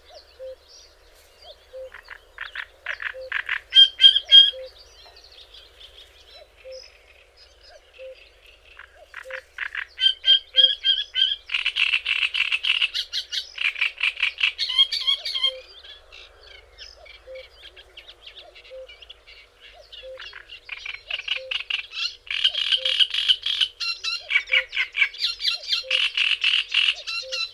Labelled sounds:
Great Reed Warbler (Acrocephalus arundinaceus)
- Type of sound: song